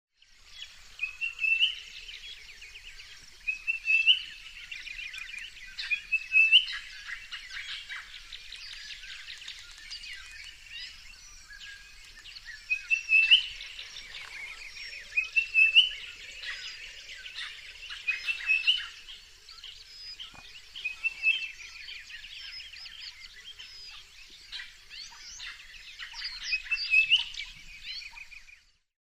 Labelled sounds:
Orange-breasted Bushshrike (Chlorophoneus sulfureopectus)
- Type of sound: song
- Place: Murchison falls National Park, Uganda
- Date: 2022-06-16 08:00